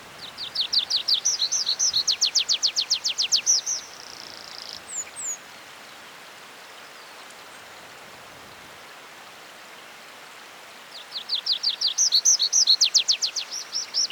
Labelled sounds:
Tree Pipit (Anthus trivialis)
- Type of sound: song